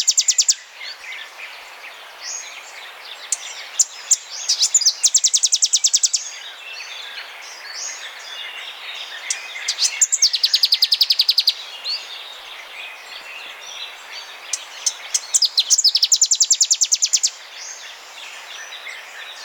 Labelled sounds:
Variable Sunbird (Cinnyris venustus)
- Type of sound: song